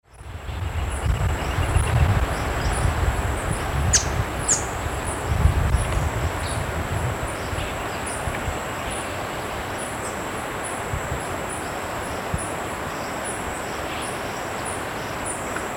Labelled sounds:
Yellow-green Tanager (Bangsia flavovirens)
- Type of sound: call
- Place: Esmeraldas: Lita-San Lorenzo road: Reserva Privada Tululbi, Ecuador
- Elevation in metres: 545
- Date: 2001-06-13 11:30